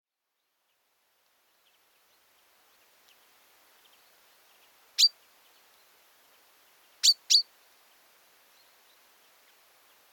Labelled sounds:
Common Chaffinch (Fringilla coelebs)
- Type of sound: call
- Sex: male
- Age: adult
- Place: Valle del Guadiato (near Villaviciosa de Córdoba), Córdoba, Andalucía, Spain
- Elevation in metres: 320
- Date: 2023-12-20
- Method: in the hand